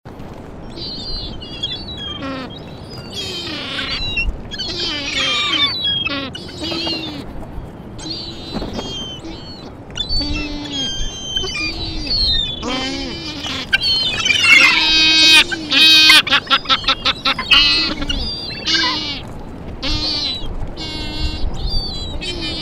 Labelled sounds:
Caspian Gull (Larus cachinnans)
- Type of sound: call
- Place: Rødvig havn, Denmark
- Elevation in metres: 0
- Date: 2009-11-01